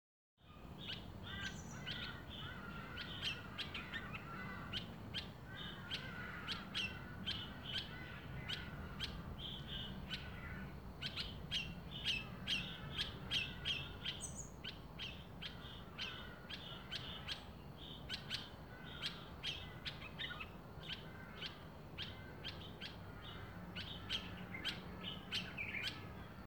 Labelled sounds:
Dark-capped Bulbul (Pycnonotus tricolor)
- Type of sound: call
- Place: East Rand (near Kempton Park), East Rand, Gauteng, South Africa
- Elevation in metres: 1700
- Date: 2018-10-13 14:30